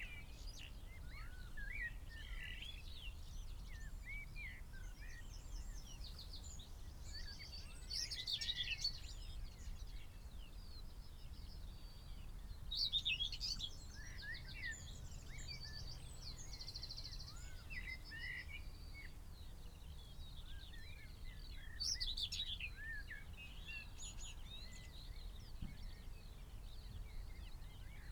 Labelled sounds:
Common Whitethroat (Curruca communis)
- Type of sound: song